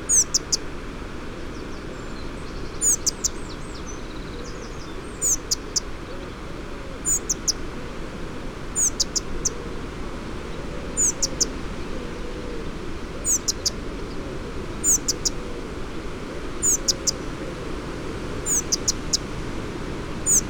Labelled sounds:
Spotted Flycatcher (Muscicapa striata)
- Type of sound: song